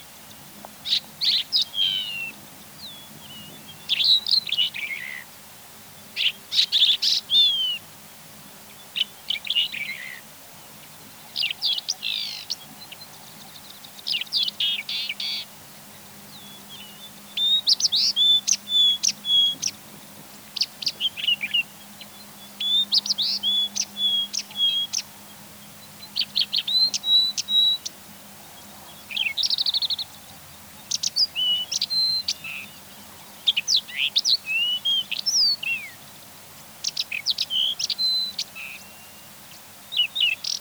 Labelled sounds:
Melodious Lark (Mirafra cheniana)
- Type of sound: song